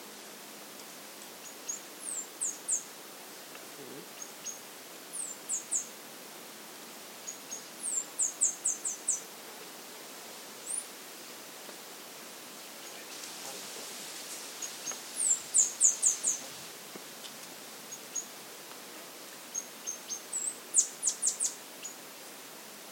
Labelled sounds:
Saffron-billed Sparrow (Arremon flavirostris)
- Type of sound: song
- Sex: male
- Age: adult
- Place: Rondon, Paraná, Brazil
- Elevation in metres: 340
- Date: 2020-06-11 11:00